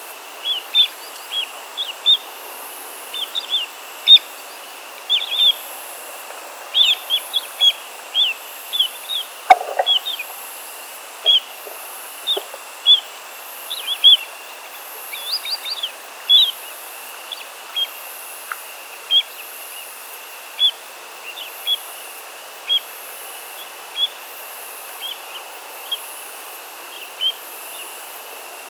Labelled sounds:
Little Ringed Plover (Charadrius dubius)